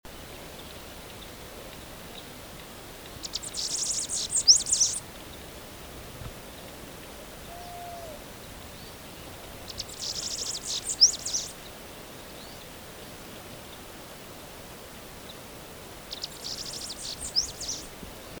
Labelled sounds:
Bananaquit (Coereba flaveola)
- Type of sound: song
- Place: Ciudad Pérdida/ Puerto Santander, Amazonas, Colombia
- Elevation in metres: 320
- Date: 2022-02-14 10:00